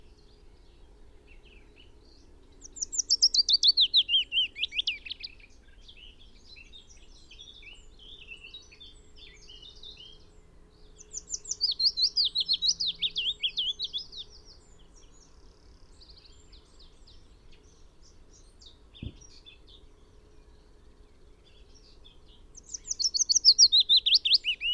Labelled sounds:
Willow Warbler (Phylloscopus trochilus)
- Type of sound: song
- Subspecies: trochilus
- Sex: male
- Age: adult
- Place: Ryedale District (near West Lutton), North Yorkshire, England, United Kingdom
- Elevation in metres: 100
- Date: 2020-05-21 08:54